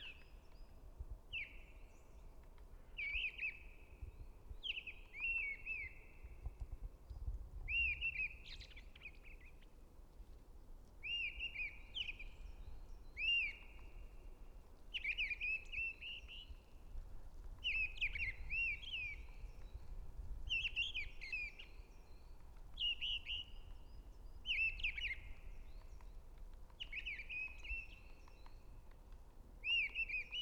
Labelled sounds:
Mistle Thrush (Turdus viscivorus)
- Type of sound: song